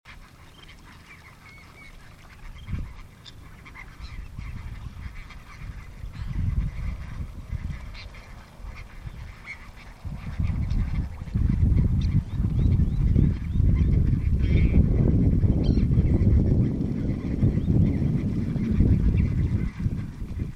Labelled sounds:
Bonaparte's Gull (Chroicocephalus philadelphia)
- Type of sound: call
- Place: Mecca, Riverside County, California, United States
- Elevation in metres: -70
- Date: 2020-01-01 11:30